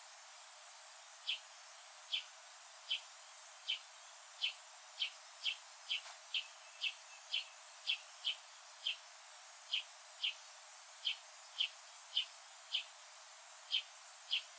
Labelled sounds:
Eurasian Tree Sparrow (Passer montanus)